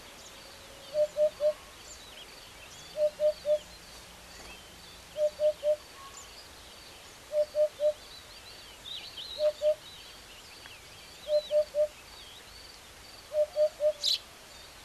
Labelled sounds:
Eurasian Hoopoe (Upupa epops)
- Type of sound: song